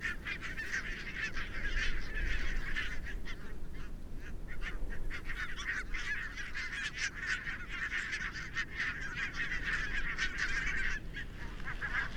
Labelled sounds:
Barnacle Goose (Branta leucopsis)
- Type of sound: call, flight call
- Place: Ruthwell, Dumfries and Galloway, Scotland, United Kingdom
- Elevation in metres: 10
- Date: 2022-02-03 16:12